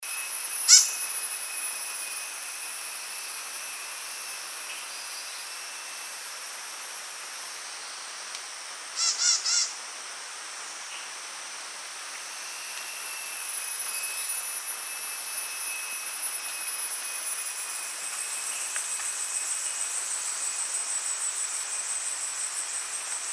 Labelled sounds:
Visayan Blue Fantail (Rhipidura samarensis)
- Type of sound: call
- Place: Trail to plateau, Samar National Park HQ, Eastern Visayas, Philippines
- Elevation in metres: 260
- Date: 2020-02-20 15:49